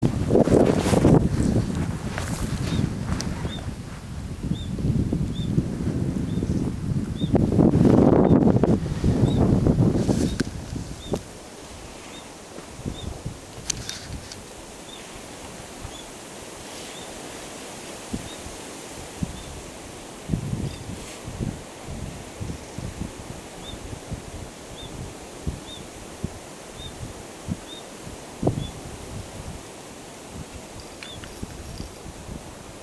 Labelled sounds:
Red-breasted Flycatcher (Ficedula parva)
- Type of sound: alarm call
- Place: Kharabalinskiy rayon, Astrakhanskaya oblast', Russian Federation
- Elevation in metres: -20
- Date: 2016-10-15 08:00